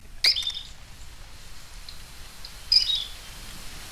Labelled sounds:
Serra do Mar Tyrannulet (Phylloscartes difficilis)